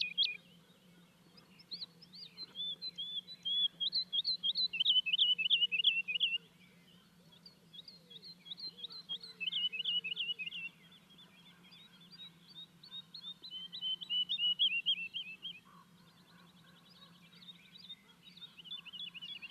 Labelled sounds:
Woodlark (Lullula arborea)
- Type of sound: song